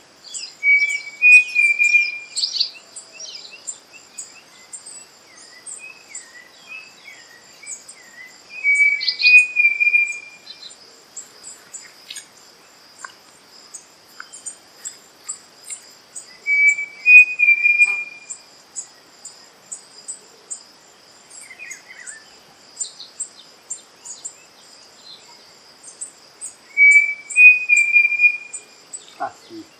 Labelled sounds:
Pavonine Cuckoo (Dromococcyx pavoninus)
- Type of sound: song
- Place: Setor Samambaia, mata seca, perto da UFG-Agronomia, Goiânia-Goiás, Brazil
- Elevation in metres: 750
- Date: 2019-09-18 17:06